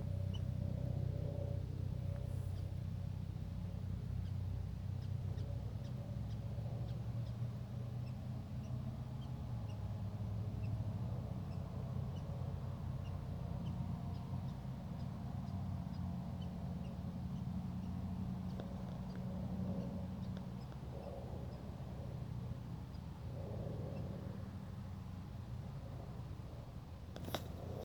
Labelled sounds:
Water Rail (Rallus aquaticus)
- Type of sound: alarm call